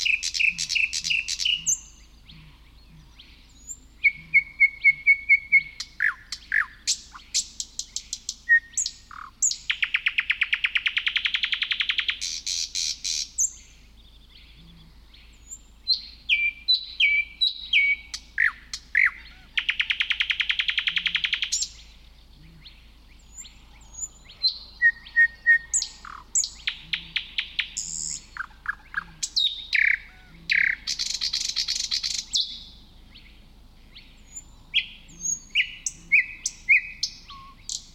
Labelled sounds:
Thrush Nightingale (Luscinia luscinia)
- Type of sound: song